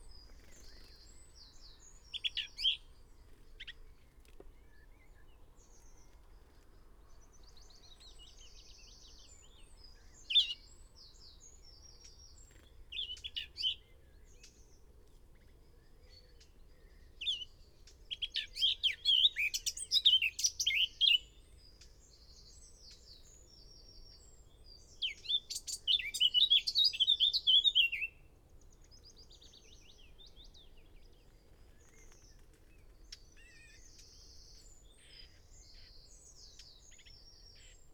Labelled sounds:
Eurasian Blackcap (Sylvia atricapilla)
- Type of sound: song
- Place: Ryedale District (near West Lutton), North Yorkshire, England, United Kingdom
- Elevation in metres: 100
- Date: 2017-05-02 06:48